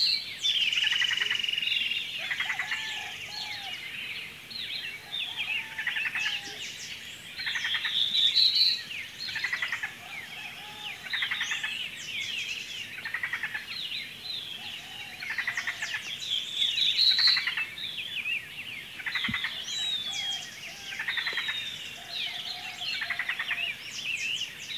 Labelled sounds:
Henna-hooded Foliage-gleaner (Clibanornis erythrocephalus)
- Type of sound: song